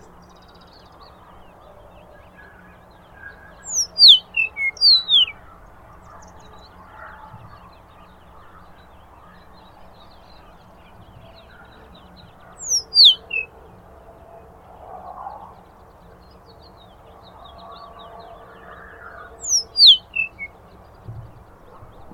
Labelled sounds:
Eastern Meadowlark (Sturnella magna)
- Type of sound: song